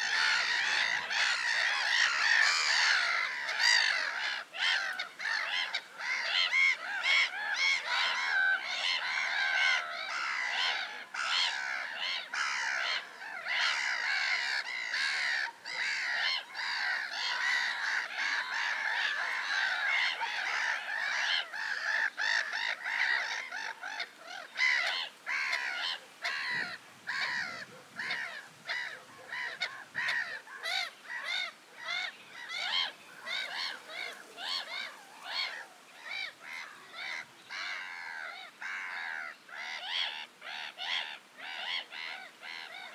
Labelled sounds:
Black-headed Gull (Chroicocephalus ridibundus)